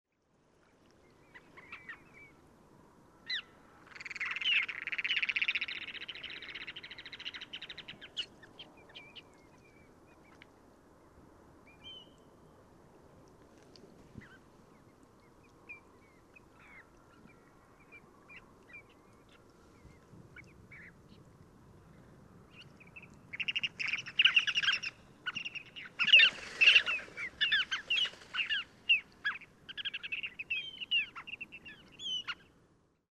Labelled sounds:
Ruddy Turnstone (Arenaria interpres)
- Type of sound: call
- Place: Sandgerði, Iceland
- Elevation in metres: 0
- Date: 2015-10-10 10:00
- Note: A small flock feeding on the beach